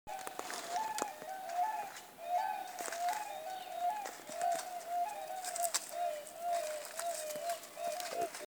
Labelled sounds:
Giant Ibis (Pseudibis gigantea)
- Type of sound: song
- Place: Pring Thum, Choam Ksant, Preah Vihear Province, Cambodia
- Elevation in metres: 70
- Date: 2013-03-17 05:29
- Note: Two birds displaying from tree roost at dawn